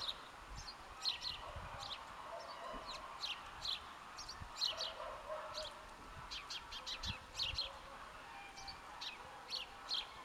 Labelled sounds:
House Sparrow (Passer domesticus)
- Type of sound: song